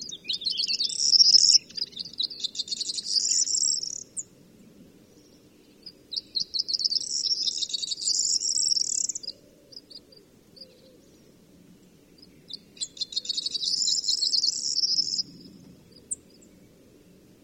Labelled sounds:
Corn Bunting (Emberiza calandra)